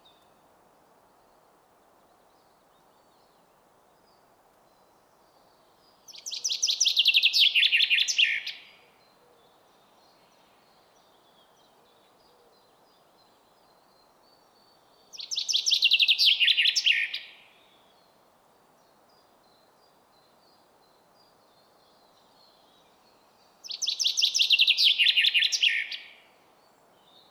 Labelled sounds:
Common Chaffinch (Fringilla coelebs)
- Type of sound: song